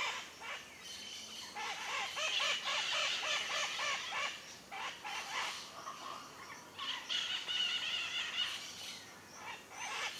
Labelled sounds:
White-eyed Parakeet (Psittacara leucophthalmus)
- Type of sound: song